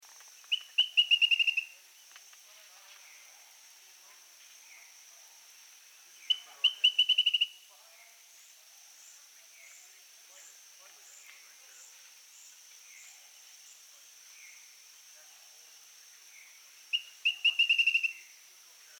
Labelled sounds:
Pelzeln's Tody-Tyrant (Hemitriccus inornatus)
- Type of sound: song
- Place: Manaus. Rio Cuieiras, Brazil
- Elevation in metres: 650
- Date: 2002-09-23 16:00
- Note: In canopy at edge of terra firme forest bordering campina. After playback of pre-recorded tape